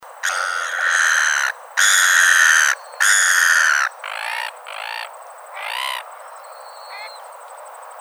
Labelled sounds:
Silver Gull (Chroicocephalus novaehollandiae)
- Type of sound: call
- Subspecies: scopulinus
- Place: South Beach estuary, Christchurch, New Zealand
- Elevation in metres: 0
- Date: 2010-03-09 14:50
- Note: Long call followed by some shorter notes from adult on sand spit